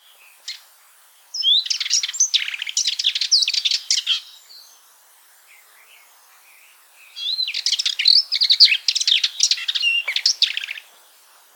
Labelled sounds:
Western Subalpine Warbler (Curruca iberiae)
- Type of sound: song
- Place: Mourèze, Hérault, Occitanie, France
- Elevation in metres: 280
- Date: 2017-05-08 09:00